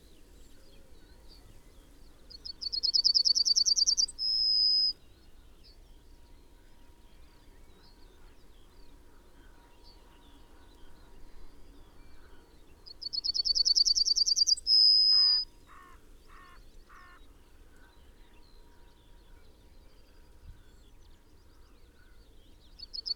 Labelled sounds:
Yellowhammer (Emberiza citrinella)
- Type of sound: song
- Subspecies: citrinella
- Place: Ryedale Ditrict, (near Helperthorpe), North Yorkshire, England, United Kingdom
- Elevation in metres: 80
- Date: 2019-06-28 06:03